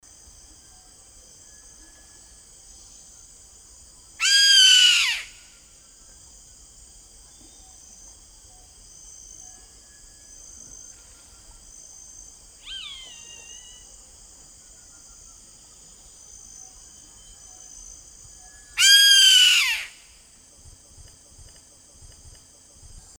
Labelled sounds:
Black Caracara (Daptrius ater)
- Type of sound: song
- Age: adult
- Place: Marabá, State of Pará, Brazil
- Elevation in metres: 150
- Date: 2021-07-17 15:30